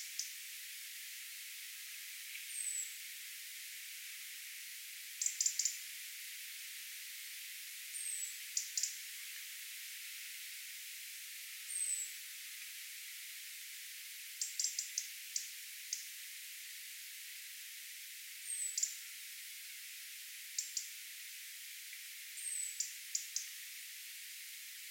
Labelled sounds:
European Robin (Erithacus rubecula)